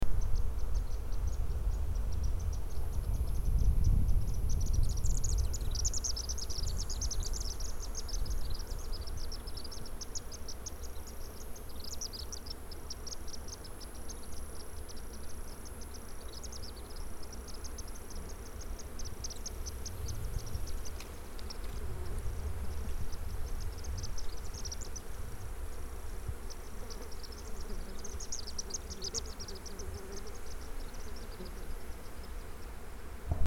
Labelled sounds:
Sick's Swift (Chaetura meridionalis)
- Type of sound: song
- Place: Forestal Belga (Cruce Caballero), San Pedro, Misiones, Argentina
- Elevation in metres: 420
- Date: 2019-10-10 10:00
- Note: BLL512-39 "AVES ARGENTINAS/AOP Inventario Fauna"